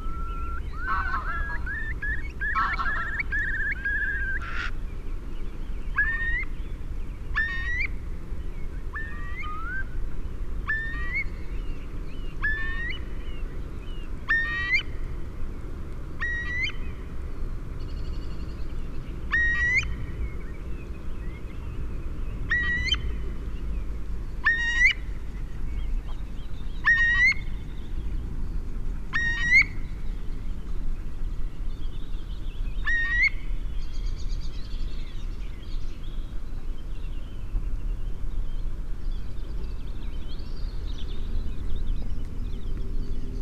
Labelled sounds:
Eurasian Curlew (Numenius arquata)